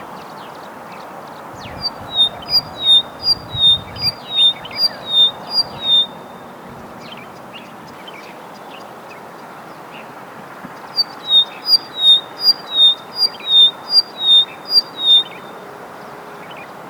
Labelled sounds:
Upland Pipit (Anthus sylvanus)
- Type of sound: song
- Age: adult
- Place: Liangwangshan, China
- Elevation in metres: 2700
- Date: 2022-06-20 07:30